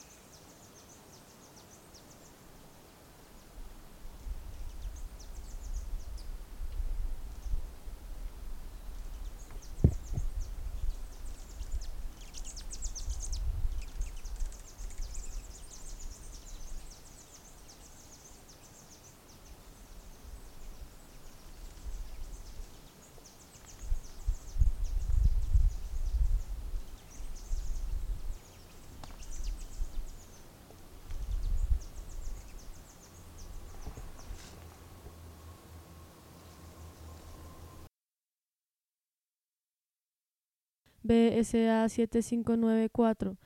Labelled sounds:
Tyrian Metaltail (Metallura tyrianthina)
- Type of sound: song